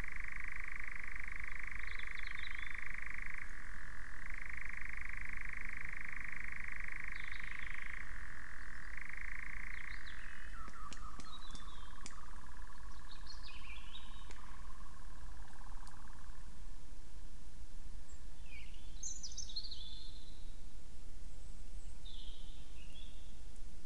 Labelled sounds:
European Nightjar (Caprimulgus europaeus)